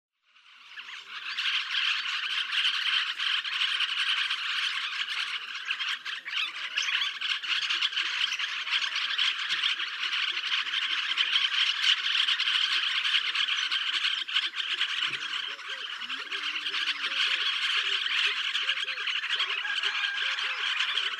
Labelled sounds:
Slender-billed Starling (Onychognathus tenuirostris)
- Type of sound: call
- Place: Aliyu Amba area, Ethiopia
- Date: 2015-12-04 7:30